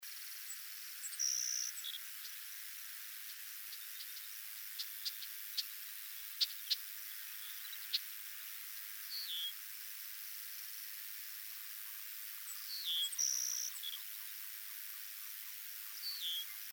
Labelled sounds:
Savannah Sparrow (Passerculus sandwichensis)
- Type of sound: song
- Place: Clarkston Rd, Oakland County, Michigan, United States
- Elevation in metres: 300
- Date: 2016-06-19 08:00